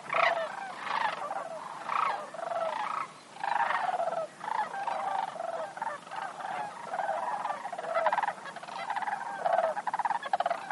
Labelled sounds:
Sandhill Crane (Antigone canadensis)
- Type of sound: call